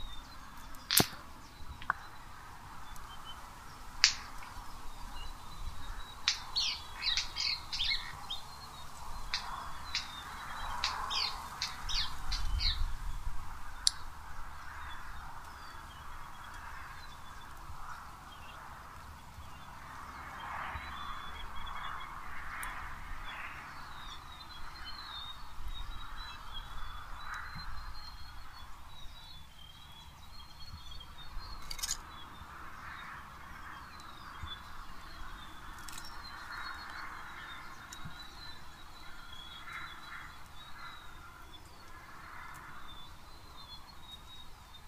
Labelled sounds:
White-bearded Manakin (Manacus manacus)
- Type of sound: song